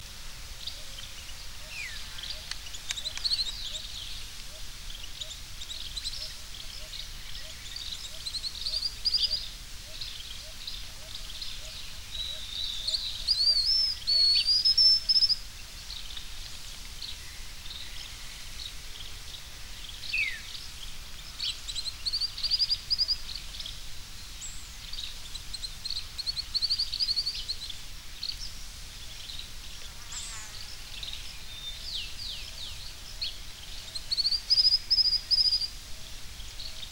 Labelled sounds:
White-naped Xenopsaris (Xenopsaris albinucha)